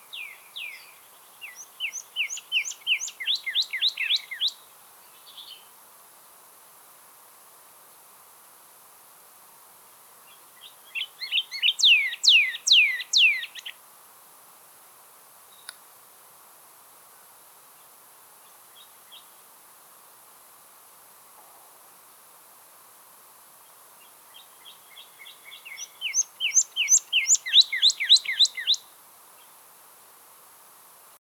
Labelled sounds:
Northern Cardinal (Cardinalis cardinalis)
- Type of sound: song